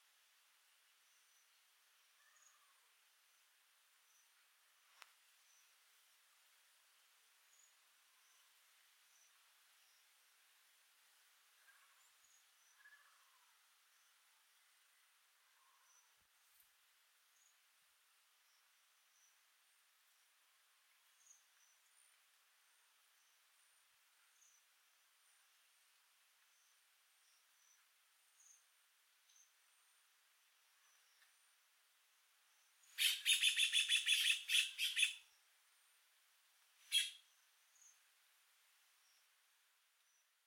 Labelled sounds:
White-billed Buffalo Weaver (Bubalornis albirostris)
- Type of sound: call